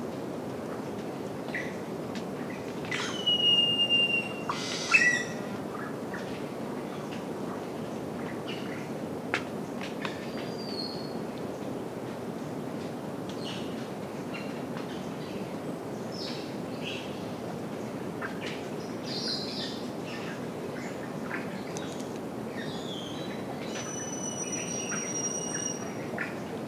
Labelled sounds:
Red-bellied Grackle (Hypopyrrhus pyrohypogaster)